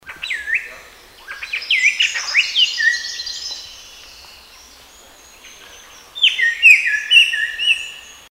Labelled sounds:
Crested Drongo (Dicrurus forficatus)
- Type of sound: song
- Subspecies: forficatus
- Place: Mantadia National Park, Moramanga, Toamasina, Madagascar
- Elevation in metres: 950
- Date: 2013-11-06 10:30